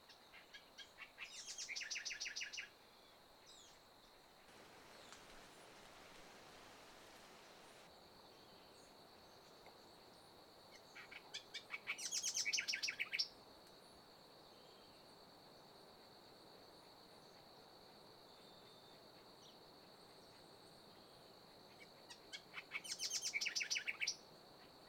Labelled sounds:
House Wren (Troglodytes aedon)
- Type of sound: song
- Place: Provincia de Cartago, Costa Rica
- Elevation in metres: 1500
- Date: 2018-12-05 07:00
- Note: Gaps cut, unfiltered recording. ME66+ H5N